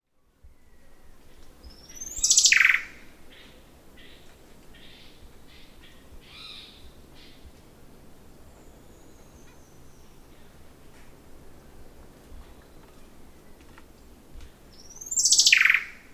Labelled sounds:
Bay Wren (Cantorchilus nigricapillus)
- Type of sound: song
- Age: adult
- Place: Puerto Vargas Trail, Cahuita National Park, Limón, Costa Rica
- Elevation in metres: 20
- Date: 2021-10-14 10:09
- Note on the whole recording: Explosive short song phrases coming from a dense tangle